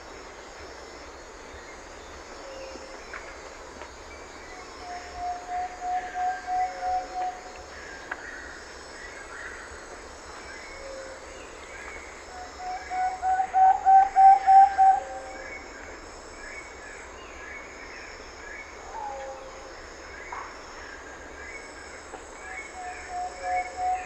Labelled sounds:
Thrush-like Antpitta (Myrmothera campanisona)
- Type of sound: song